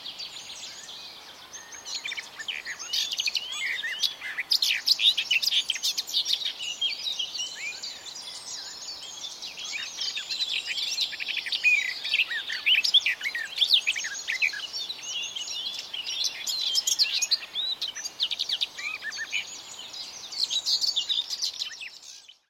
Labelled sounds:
Garden Warbler (Sylvia borin)
- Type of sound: song